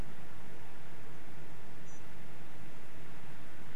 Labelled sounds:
Spotted Flycatcher (Muscicapa striata)
- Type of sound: nocturnal flight call
- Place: Saint-Vincent-sur-Jard, Vendée, Pays de la Loire, France
- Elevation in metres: 10
- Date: 2020-08-06 02:06
- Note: High pass filter 220 Hz Pre-Amp 26 dB Gain 16 dB